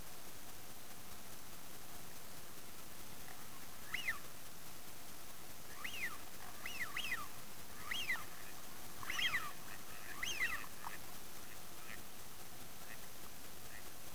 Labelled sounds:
Eurasian Wigeon (Mareca penelope)
- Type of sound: call
- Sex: male
- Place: Tacumshin Lake (East End), County Wexford, Ireland
- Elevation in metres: 0
- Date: 2024-01-14 01:00